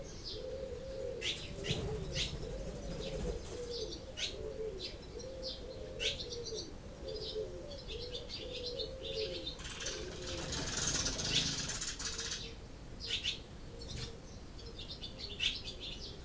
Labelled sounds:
Barn Swallow (Hirundo rustica)
- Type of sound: call